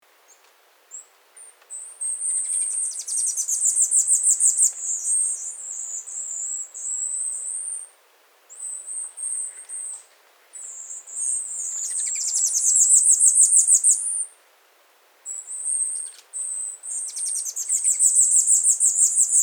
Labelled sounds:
Tanager Finch (Oreothraupis arremonops)
- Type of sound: song
- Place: RNA Loro Orejiamarillo, Jardín, Antioquia, Colombia
- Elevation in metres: 2700
- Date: 2008-07-28 14:00